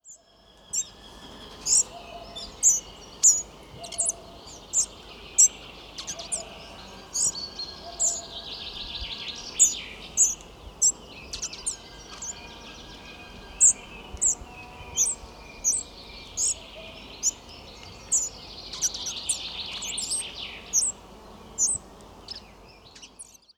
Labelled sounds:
Spotted Flycatcher (Muscicapa striata)
- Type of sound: call, song
- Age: adult
- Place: Gmina Kadzidło (near Karaska), ostrołęcki, Mazowieckie, Poland
- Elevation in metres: 120
- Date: 2021-05-09 19:30
- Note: Small settlement, pine forest edge, wet meadows. Perching in the tree canopy